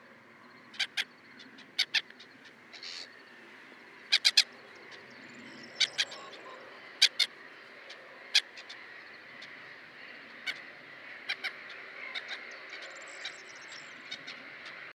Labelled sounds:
Black-headed Gull (Chroicocephalus ridibundus)
- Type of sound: call
- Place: Neusiedler See, Austria
- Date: 2010-05-22